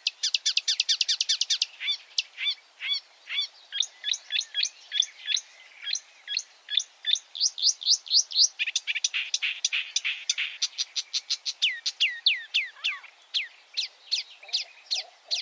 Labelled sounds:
Marsh Warbler (Acrocephalus palustris)
- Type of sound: song